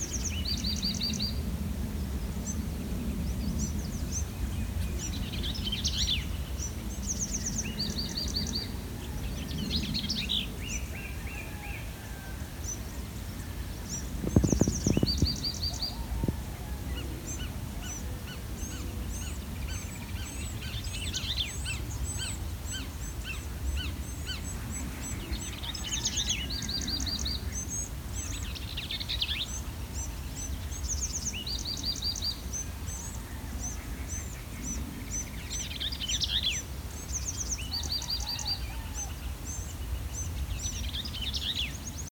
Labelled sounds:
Bell's Vireo (Vireo bellii)
- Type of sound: song